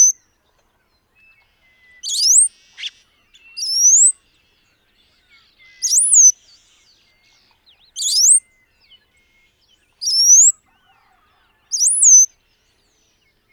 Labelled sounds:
Grey-winged Inca Finch (Incaspiza ortizi)